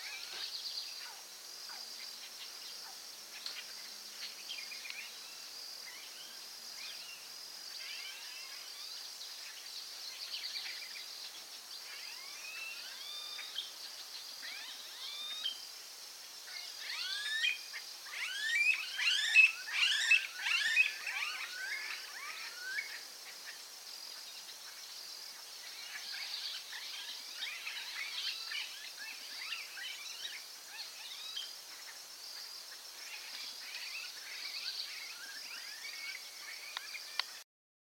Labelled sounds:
Smooth-billed Ani (Crotophaga ani)
- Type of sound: song